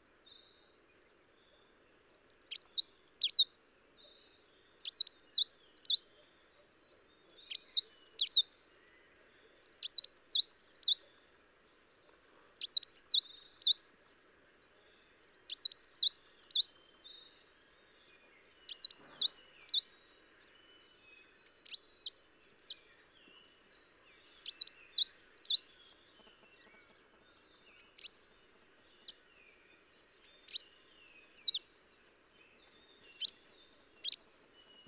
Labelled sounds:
Grey-hooded Warbler (Phylloscopus xanthoschistos)
- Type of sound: song